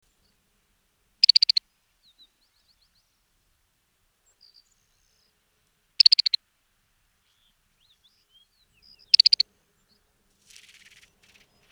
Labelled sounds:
Smith's Longspur (Calcarius pictus)
- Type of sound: call
- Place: Dempster Highway KM 449, Yukon, Canada
- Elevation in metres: 600
- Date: 2014-06-07 07:00